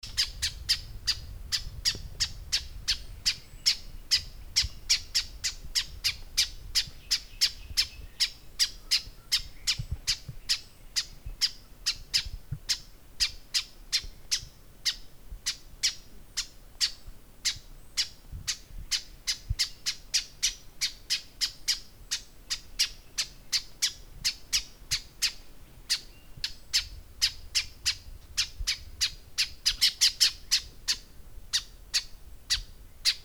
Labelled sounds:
Puerto Rican Tanager (Nesospingus speculiferus)
- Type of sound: scolds
- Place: El Yunque National Forest, Puerto Rico
- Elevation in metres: 800
- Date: 2012-04-02 11:00